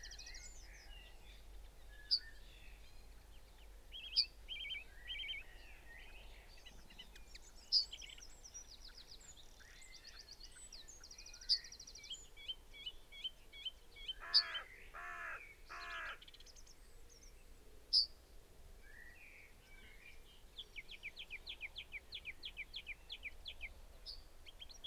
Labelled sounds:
Common Linnet (Linaria cannabina)
- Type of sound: song